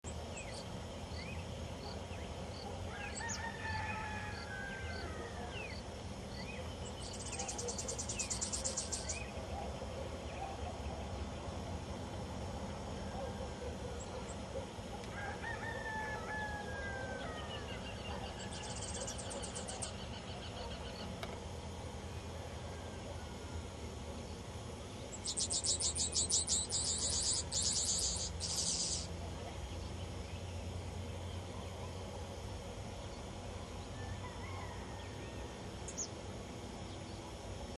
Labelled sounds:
Grassland Yellow Finch (Sicalis luteola)
- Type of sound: call, song
- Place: Minas, Uruguay
- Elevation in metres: 00
- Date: 2006-10-28 8:00